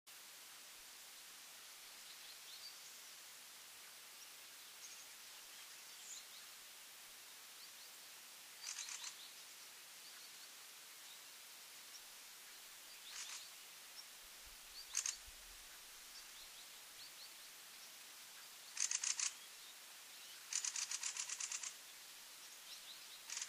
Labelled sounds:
Mistle Thrush (Turdus viscivorus)
- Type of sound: call, flight call
- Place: cortijo los quejigares, sierra de las nieves, málaga, andalucía, Spain
- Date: 2016-02-02